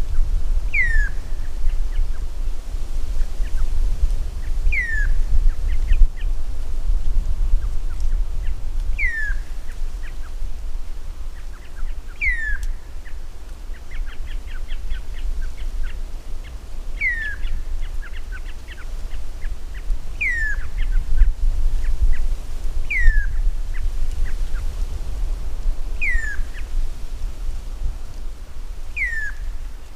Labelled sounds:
Chestnut-crowned Antpitta (Grallaria ruficapilla)
- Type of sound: call